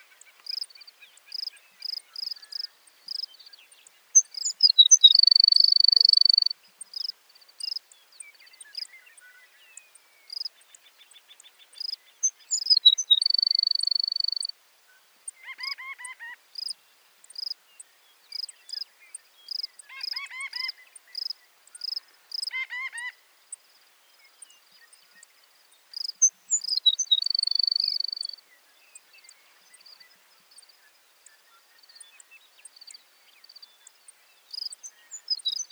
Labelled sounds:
Baird's Sparrow (Centronyx bairdii)
- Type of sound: song